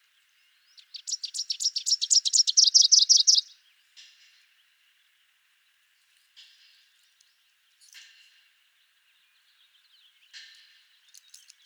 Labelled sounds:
Rufous-capped Warbler (Basileuterus rufifrons)
- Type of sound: song
- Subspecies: dugesi
- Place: San Agustín Etla, San Pablo Etla, Oaxaca, Mexico
- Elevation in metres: 1700
- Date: 2022-05-18 07:55
- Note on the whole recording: wildtronics mono amplified TAscam DR05 mecanical noise in BG